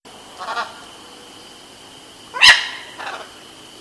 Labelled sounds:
Blue-and-yellow Macaw (Ara ararauna)
- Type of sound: call
- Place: Rosário Oeste, Mato Grosso, Brazil
- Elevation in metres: 200
- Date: 2013-07-31 17:00